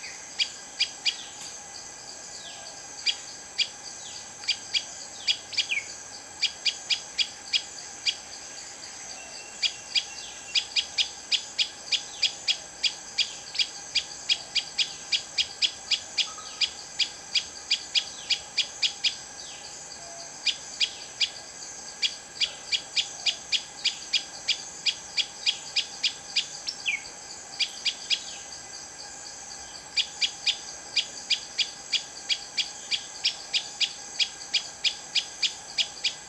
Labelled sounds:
Common Tailorbird (Orthotomus sutorius)
- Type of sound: alarm call